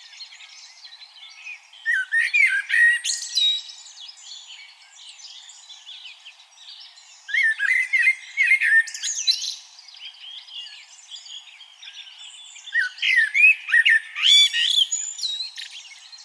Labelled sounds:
Common Blackbird (Turdus merula)
- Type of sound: song